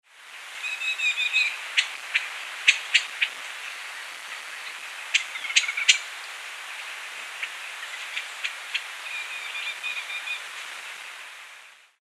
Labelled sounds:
Red-crowned Ant Tanager (Habia rubica)
- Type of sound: call
- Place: PN Iguazu, Misiones, Argentina